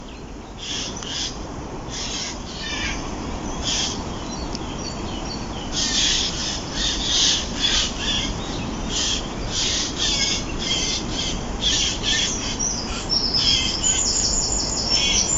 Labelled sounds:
Eurasian Jay (Garrulus glandarius)
- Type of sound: begging call
- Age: juvenile
- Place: Valdagno, Provincia di Vicenza, Veneto, Italy
- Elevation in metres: 240
- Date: 2022-05-12 08:00